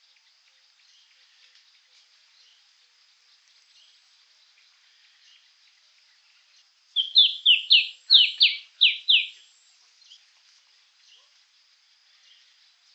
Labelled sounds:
Splendid Sunbird (Cinnyris coccinigastrus)
- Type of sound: song